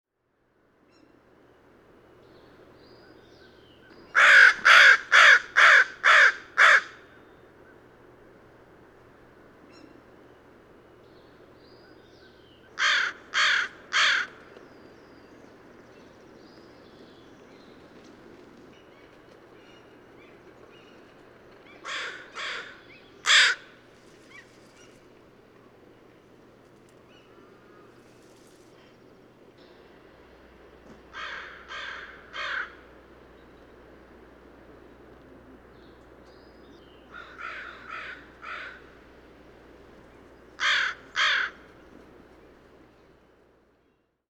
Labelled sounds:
American Crow (Corvus brachyrhynchos)
- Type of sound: call
- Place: Seward, Kenai Peninsula Borough, Alaska, United States
- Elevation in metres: 30
- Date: 2017-06-17 05:27